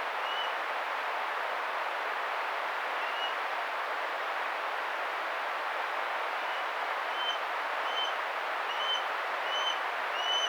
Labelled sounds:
Harris's Hawk (Parabuteo unicinctus)